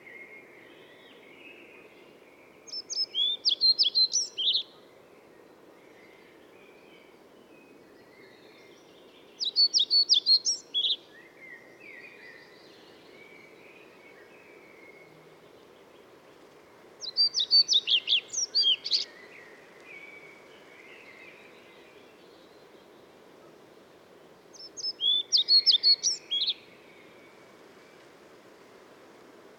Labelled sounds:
European Pied Flycatcher (Ficedula hypoleuca)
- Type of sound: song